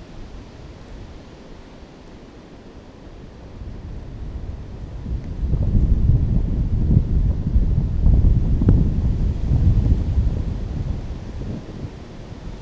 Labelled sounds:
Tufted Titmouse (Baeolophus bicolor)
- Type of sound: call